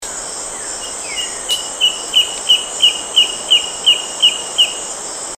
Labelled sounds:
Bamboo Antshrike (Cymbilaimus sanctaemariae)
- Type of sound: song
- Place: Amazonia Lodge, Peru
- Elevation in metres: 500
- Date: 2009-11-25